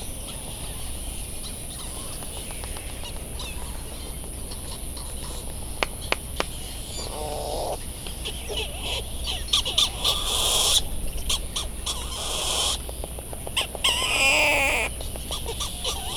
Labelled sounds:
Bonin Petrel (Pterodroma hypoleuca)